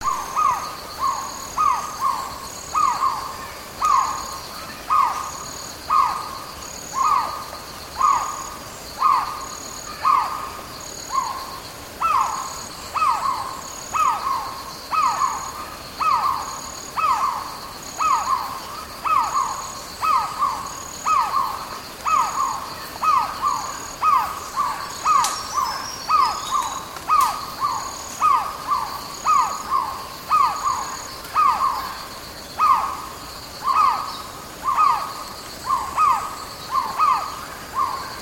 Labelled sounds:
Glittering Kingfisher (Caridonax fulgidus)
- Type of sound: call
- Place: Kisol, Flores, Indonesia
- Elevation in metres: 160
- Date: 2015-10-03 08:00